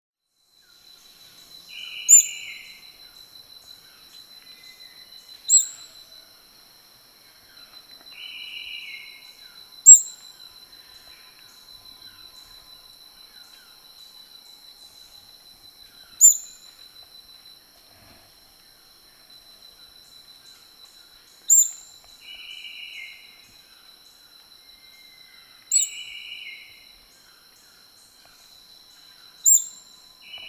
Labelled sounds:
Scarlet-breasted Fruiteater (Pipreola frontalis)
- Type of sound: call
- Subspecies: squamipectus
- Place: Wildsumaco, 5km NW Guagua Sumaco, Napo, Ecuador
- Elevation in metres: 1450
- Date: 2011-02-10 9:50
- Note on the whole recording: Natural vocalization, distance of 3m